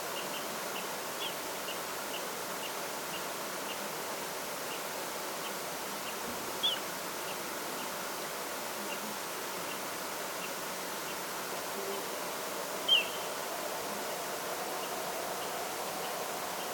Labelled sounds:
Little Ringed Plover (Charadrius dubius)
- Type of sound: nocturnal flight call
- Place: Tierp, Tierp Municipality, Uppsala län, Sweden
- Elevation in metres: 30
- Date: 2020-05-14 00:00